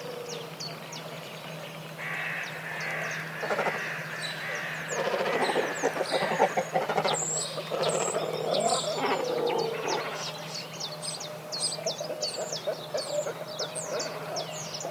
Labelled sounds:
Great Cormorant (Phalacrocorax carbo)
- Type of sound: call